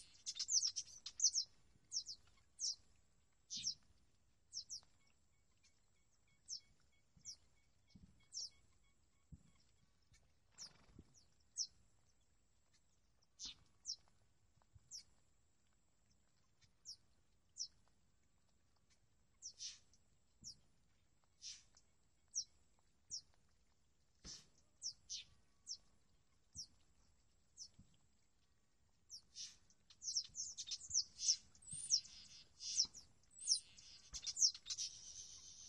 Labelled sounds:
Black-headed Weaver (Ploceus melanocephalus)